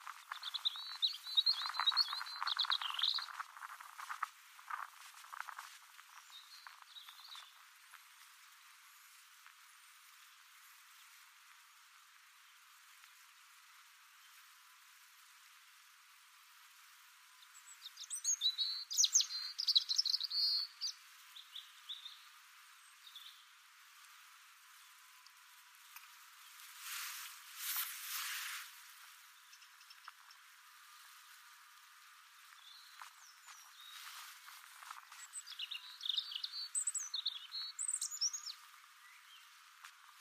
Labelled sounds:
European Robin (Erithacus rubecula)
- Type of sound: song
- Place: Mittelsachsen (near Freiberg), Chemnitz, Sachsen, Germany
- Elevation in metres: 460
- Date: 2020-04-15 16:00
- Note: The bird was sitting in a young beech in a clearing (municipal woods of Freiberg, Saxony) at about two metres height. It showed rather calm behaviour. In the background another robin can be heard